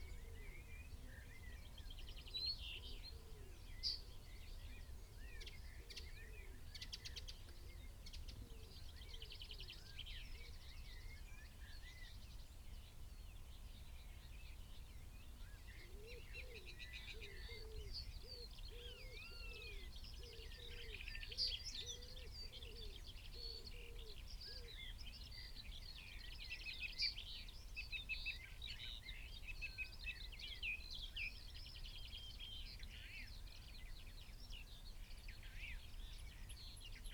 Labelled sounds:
Song Thrush (Turdus philomelos)
- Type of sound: song